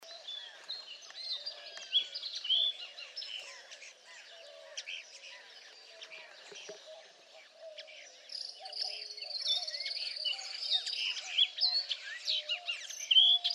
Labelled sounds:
Orchard Oriole (Icterus spurius)
- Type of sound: song
- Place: Los Hornos, Cajeme, Sonora, Mexico
- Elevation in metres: 40
- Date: 2018-07-18 06:18
- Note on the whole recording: not seen; singing from high inside canopy of a cottonwood